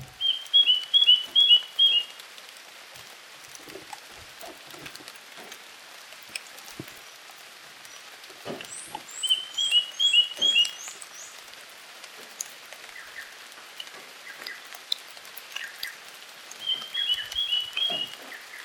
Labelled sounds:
Willis's Antbird (Cercomacroides laeta)
- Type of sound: song
- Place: Cidelândia, Reserva da Suzano, Maranhão: BR, Brazil
- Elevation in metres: 320
- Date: 2022-12-03 6:41